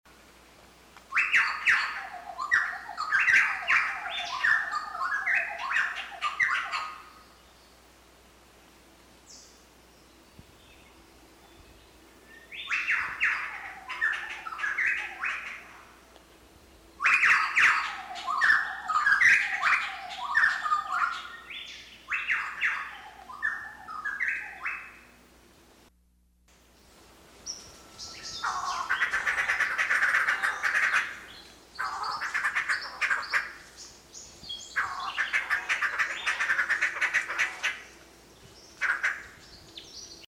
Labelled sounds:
Chowchilla (Orthonyx spaldingii)
- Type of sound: call, song
- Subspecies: melasmenus
- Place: Queensland: Cape York Peninsula: Daintree NP, Australia
- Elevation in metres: 100
- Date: 1999-07-30 08:45
- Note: Ref.: 33:12-33:38, 34:09-34:23